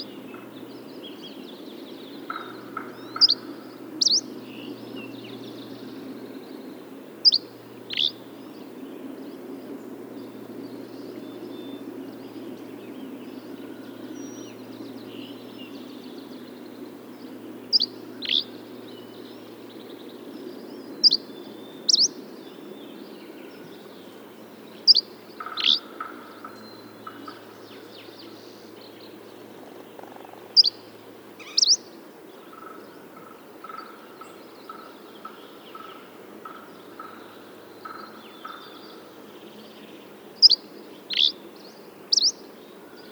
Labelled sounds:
American Dusky Flycatcher (Empidonax oberholseri)
- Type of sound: song